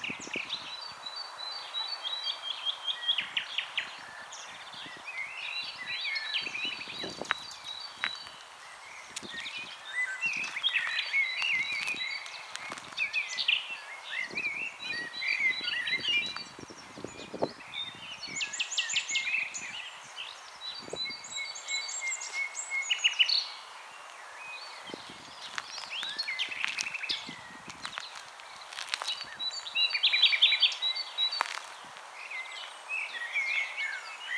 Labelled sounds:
Common Nightingale (Luscinia megarhynchos)
- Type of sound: song